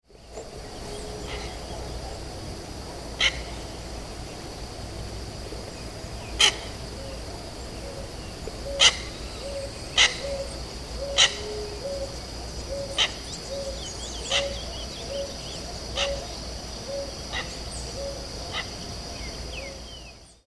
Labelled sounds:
Crested Caracara (Caracara plancus)
- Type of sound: flight call
- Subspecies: plancus
- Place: Morada da Ganja, Barra Mansa, Rio de janeiro, Brazil
- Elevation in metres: 438
- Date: 2009-10-04 17:15